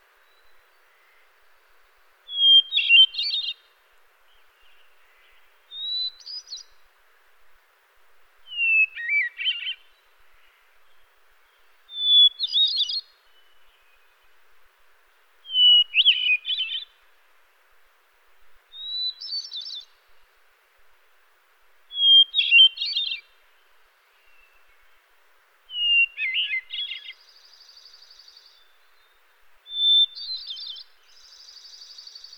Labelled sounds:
Hermit Thrush (Catharus guttatus)
- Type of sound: song